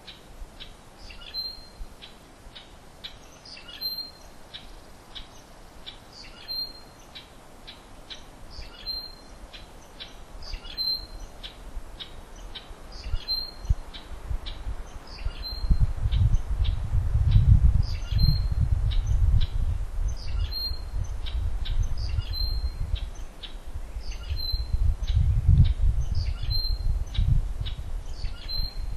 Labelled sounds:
Rusty Blackbird (Euphagus carolinus)